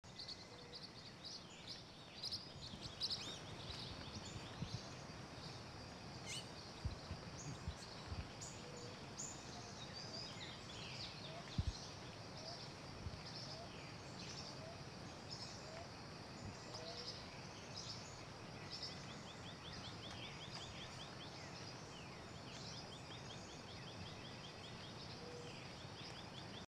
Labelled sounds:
Spectacled Parrotlet (Forpus conspicillatus)
- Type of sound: call
- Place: Arbalaez (Cundinamarca), en la finca El Placer, Colombia
- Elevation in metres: 1950
- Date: 2005-11-17 10:33
- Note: grupo forrajeando en siconos de Ficus sp